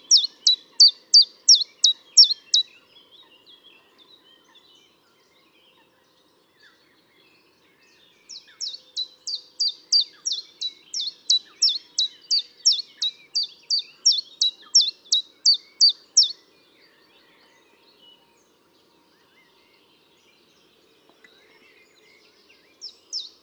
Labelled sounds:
Common Chiffchaff (Phylloscopus collybita)
- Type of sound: song